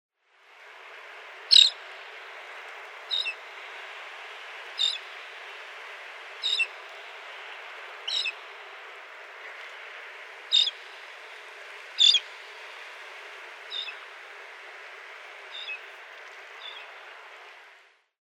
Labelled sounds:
Royal Tern (Thalasseus maximus)
- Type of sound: flight call
- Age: juvenile
- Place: Jetty Park, Port Canaveral, Florida, United States
- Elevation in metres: 0
- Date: 2013-12-09 07:29
- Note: flying over inlet, presumed immature since I heard the same call from an immature earlier